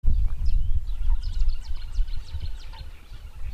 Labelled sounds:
Cetti's Warbler (Cettia cetti)
- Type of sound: song
- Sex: male
- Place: complejo endorréico de las cabezas de san juan, sevilla, andalucía, Spain
- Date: 2014-04-12
- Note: Various lagoons with a mix of natural and cultivated vegetation. La zona consta de varias lagunas endorráicas con carrizos y demás vegetación natural y rodeadas de un mosaico de cultivos y vegetación autóptona